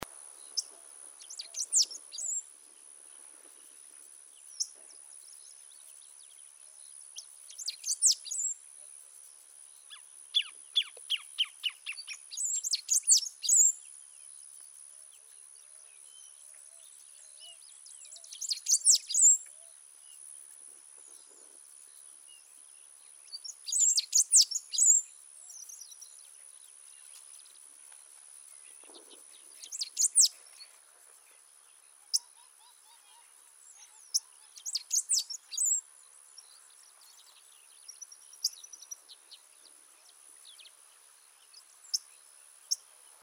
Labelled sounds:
Pampa Finch (Embernagra platensis)
- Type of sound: call, song
- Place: Wet pasture north of Trinidad, Beni dept., Bolivia
- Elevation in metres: 150
- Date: 2008-09-04 08:00